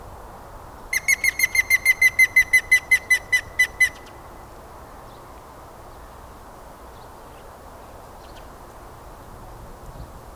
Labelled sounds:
Grey-headed Woodpecker (Picus canus)
- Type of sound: song
- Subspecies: griseoviridis
- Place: Daejeon, Daejeon, South Korea
- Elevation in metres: 30
- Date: 2017-04-26 14:30